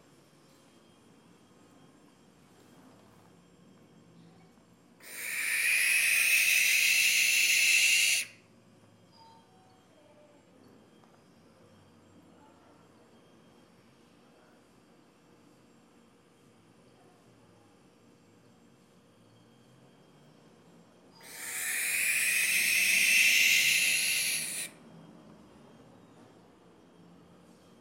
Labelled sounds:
American Barn Owl (Tyto furcata)
- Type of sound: alarm call